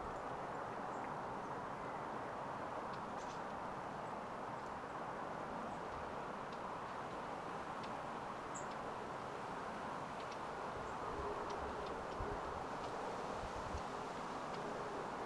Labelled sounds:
Long-tailed Tit (Aegithalos caudatus)